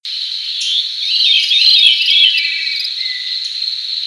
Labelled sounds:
Veery (Catharus fuscescens)
- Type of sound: song
- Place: Pahranagat National Wildlife Refuge, Lincoln County, Nevada, United States
- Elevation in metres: 1000
- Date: 2009-05-31 08:00